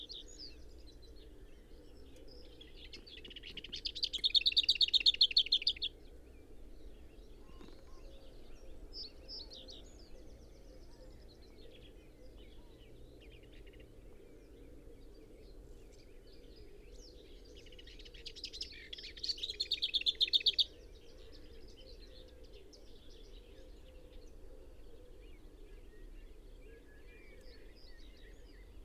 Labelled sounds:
Lesser Whitethroat (Curruca curruca)
- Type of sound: song
- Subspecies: curruca
- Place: Ryedale District (near Helperthorpe), North Yorkshire, England, United Kingdom
- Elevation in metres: 80
- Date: 2023-05-08 06:43